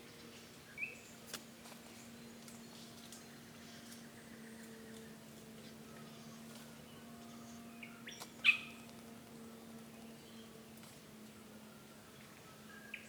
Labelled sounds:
Regent Bowerbird (Sericulus chrysocephalus)